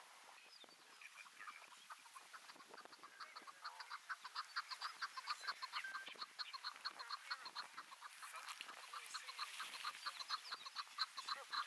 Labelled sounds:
Chukar Partridge (Alectoris chukar)
- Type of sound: call
- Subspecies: falki
- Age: adult
- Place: Kurtogay, Raiymbek District, Almaty Province, Kazakhstan
- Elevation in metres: 1500
- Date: 2023-05-19 12:00
- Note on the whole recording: Natural vocalizations from three or more individuals. Recording includes calls from three individuals as I moved the microphone from one to the other as they called